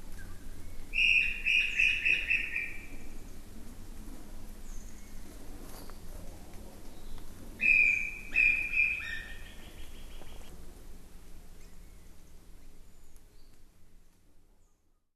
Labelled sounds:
Brown Tinamou (Crypturellus obsoletus)
- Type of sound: song